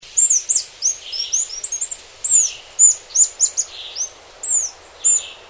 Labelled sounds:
Reddish Hermit (Phaethornis ruber)
- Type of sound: song
- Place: Ubatuba, SP. Fazenda Angelim, Brazil
- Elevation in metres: 100
- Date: 1998-12-19 10:30